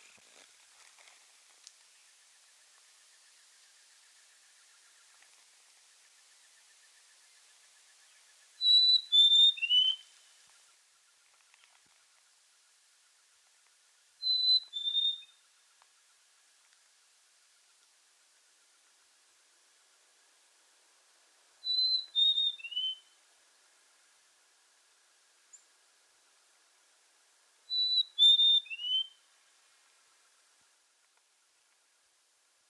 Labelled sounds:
Mountain Chickadee (Poecile gambeli)
- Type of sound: song